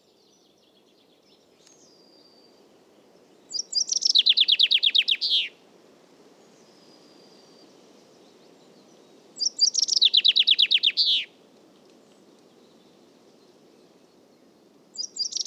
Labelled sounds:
Common Chaffinch (Fringilla coelebs)
- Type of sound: song